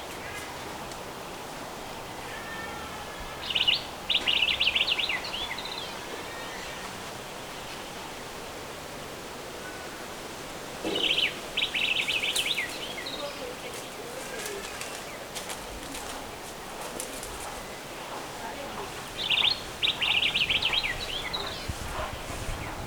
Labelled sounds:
Sombre Greenbul (Andropadus importunus)
- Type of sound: song